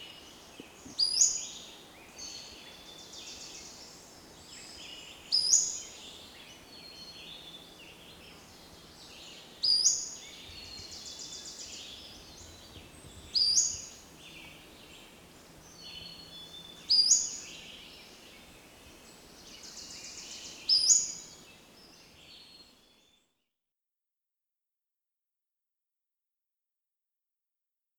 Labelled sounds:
Pacific-slope Flycatcher (Empidonax difficilis)
- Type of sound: song